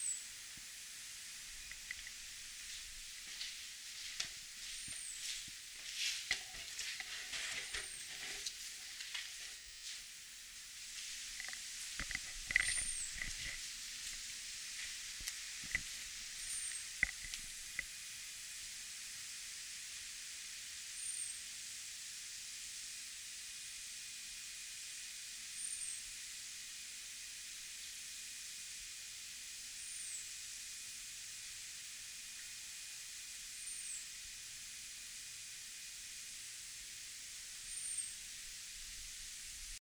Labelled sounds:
American Robin (Turdus migratorius)
- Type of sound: call